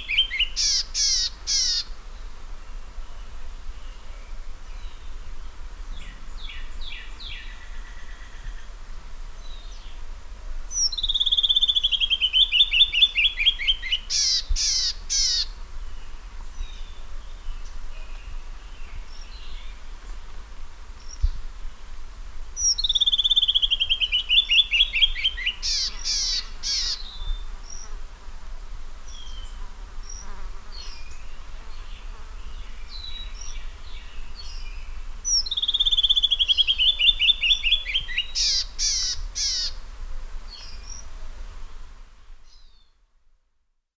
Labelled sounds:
Canyon Wren (Catherpes mexicanus)
- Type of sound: song